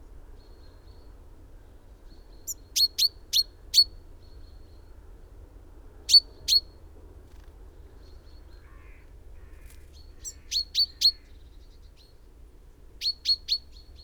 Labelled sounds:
Common Chaffinch (Fringilla coelebs)
- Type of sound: call
- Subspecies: coelebs
- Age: adult
- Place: Ryedale District (near Helperthorpe), North Yorkshire, England, United Kingdom
- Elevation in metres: 80
- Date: 2022-01-26 07:59